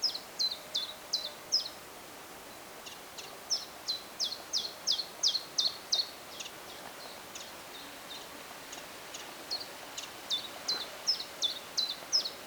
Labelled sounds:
Common Chiffchaff (Phylloscopus collybita)
- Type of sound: song